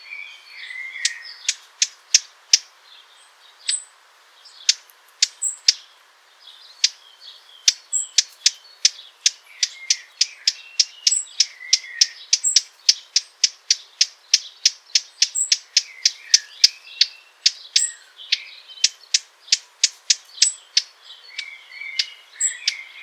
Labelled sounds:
Eurasian Blackcap (Sylvia atricapilla)
- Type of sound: call
- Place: Geel, Antwerpen, Vlaanderen, Belgium
- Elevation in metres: 20
- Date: 2020-04-27 13:40